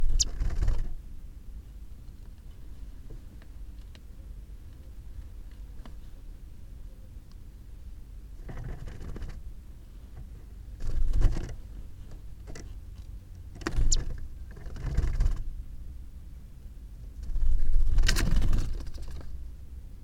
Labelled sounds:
Mangrove Warbler (Setophaga petechia)
- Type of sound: call
- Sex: male
- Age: adult
- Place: Topolobampo, Ahome, Sinaloa, Mexico
- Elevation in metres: 0
- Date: 2020-01-08 11:30
- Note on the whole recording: bird calling in studio